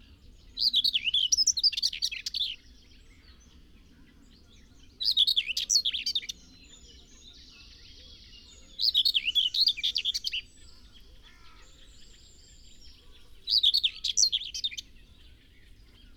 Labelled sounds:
Common Whitethroat (Curruca communis)
- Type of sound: song